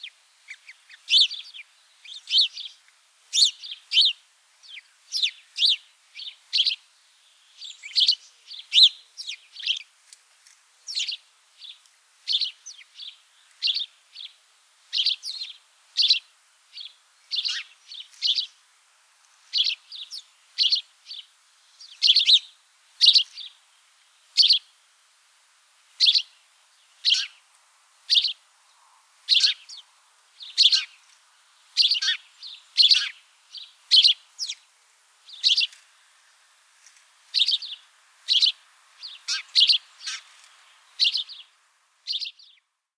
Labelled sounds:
House Sparrow (Passer domesticus)